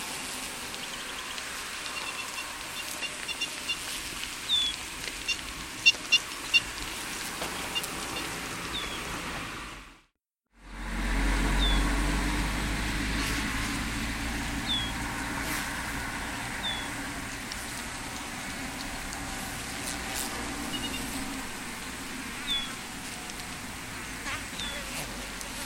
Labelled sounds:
Corsican Finch (Carduelis corsicana)
- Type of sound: call
- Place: Col de Saint-Eustache, Corse-du-Sud, Corse, France
- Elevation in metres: 1000
- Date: 2016-07-22 12:00
- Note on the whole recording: The brief, triple or quadruple calls, te-te-te comes from the Carduelis corsicana. If the Greenfinch-like (Chloris chloris) whistle comes from Carduelis corsicana, I couldn't tell